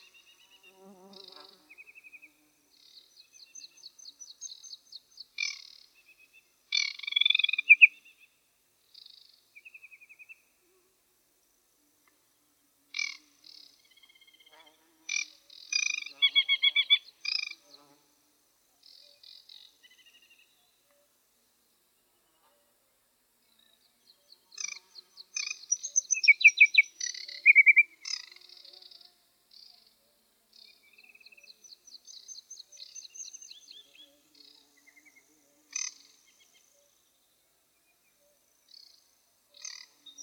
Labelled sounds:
Aquatic Warbler (Acrocephalus paludicola)
- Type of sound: song